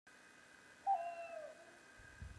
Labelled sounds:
Tawny Owl (Strix aluco)
- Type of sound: call
- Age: adult
- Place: Açude do Gameiro, Mora, Évora, Portugal
- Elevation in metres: 80
- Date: 2020-02-02 20:00